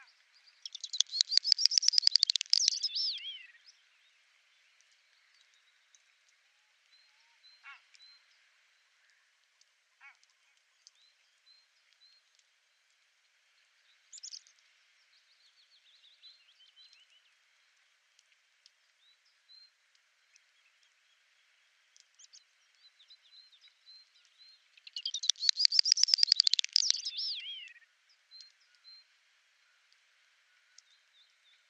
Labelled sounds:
Great Snipe (Gallinago media)
- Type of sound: song, lekking, display
- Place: Kvaløya, Tromsø, Troms, Norway
- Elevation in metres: 10
- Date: 2014-05-24 18:00
- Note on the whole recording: Zoom H6 Telinga